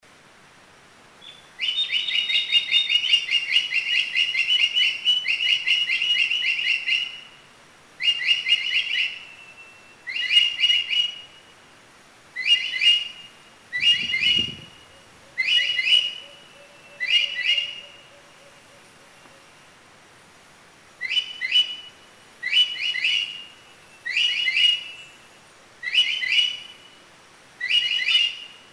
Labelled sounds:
Yellow-bibbed Lory (Lorius chlorocercus)
- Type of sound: call
- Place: Baranaigasi Ridge, Makira, Solomon Islands
- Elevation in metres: 900
- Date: 2006-12-02 13:50
- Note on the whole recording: Not seen. Tape ref. A 125-163